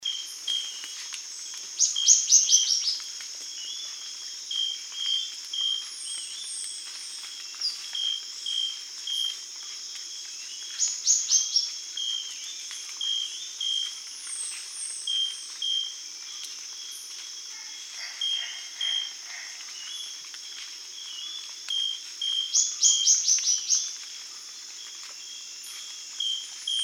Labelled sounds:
Plain Xenops (Xenops minutus)
- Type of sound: song
- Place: Parque Nacional da Amazônia, Brazil
- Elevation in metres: 90
- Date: 2000-11-24 05:43